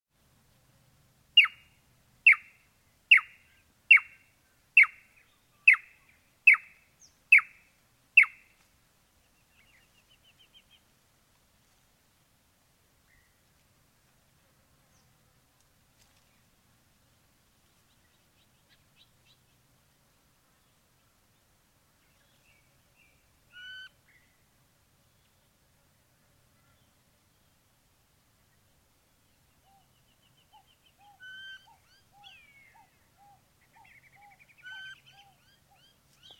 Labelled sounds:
Singing Honeyeater (Gavicalis virescens)
- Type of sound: call
- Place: Broome Bird Observatory, Western Australia, Australia
- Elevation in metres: 20
- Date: 2018-07-26 09:36